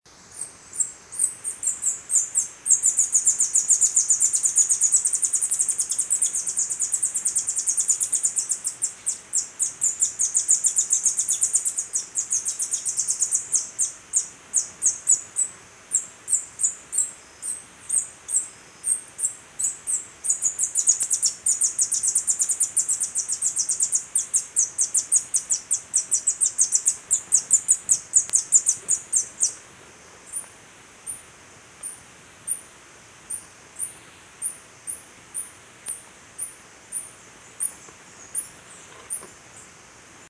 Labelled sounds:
Dusky Bush Tanager (Chlorospingus semifuscus)
- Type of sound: alarm
- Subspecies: semifuscus
- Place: Pichincha: Maquipucuna, Ecuador
- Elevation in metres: 1800
- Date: 1994-01-23 11:05